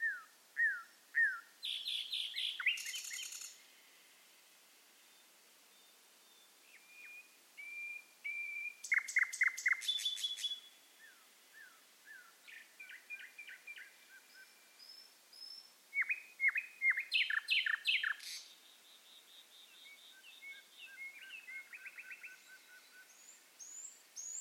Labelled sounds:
Common Nightingale (Luscinia megarhynchos)
- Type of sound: song